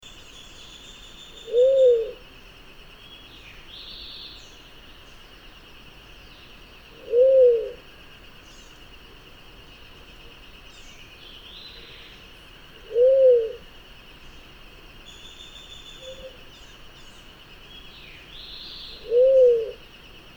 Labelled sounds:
Tolima Dove (Leptotila conoveri)
- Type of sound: song
- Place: Clarita Botero, Ibagué, Tolima, Colombia
- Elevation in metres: 1700
- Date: 2011-07-01 07:40